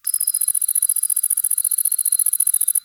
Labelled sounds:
Great Green Bush-cricket (Tettigonia viridissima)
- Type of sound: calling song
- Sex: male
- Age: adult
- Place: Korsika, Asco-Tal, France
- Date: 1983-05-25
- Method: studio recording
- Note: Filename: ttvi8301.wav; tape no.: U28/82r; oder CH2073; Tier 1?